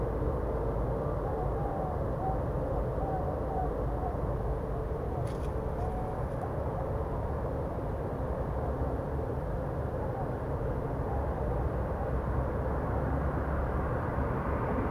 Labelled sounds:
Tundra Swan (Cygnus columbianus)
- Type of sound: nocturnal flight call
- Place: Bodegraven, Bodegraven-Reeuwijk, Zuid-Holland, Netherlands
- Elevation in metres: 0
- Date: 2021-12-21 23:54